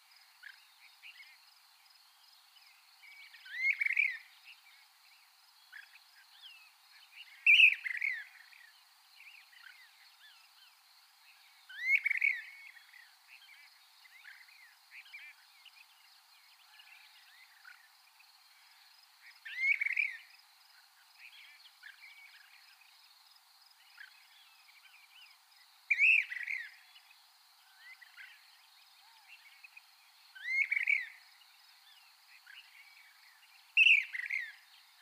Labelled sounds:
Brown-crested Flycatcher (Myiarchus tyrannulus)
- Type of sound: dawn song